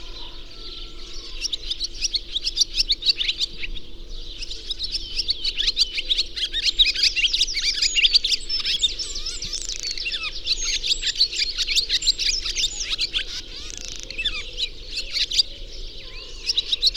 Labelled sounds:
Barn Swallow (Hirundo rustica)
- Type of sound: song
- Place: Ryedale District (near Helperthorpe), North Yorkshire, England, United Kingdom
- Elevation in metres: 80
- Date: 2010-07-04 04:41